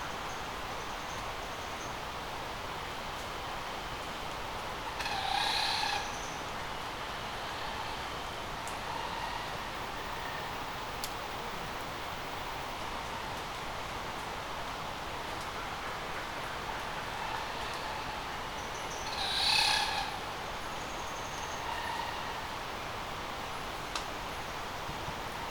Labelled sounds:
African Broadbill (Smithornis capensis)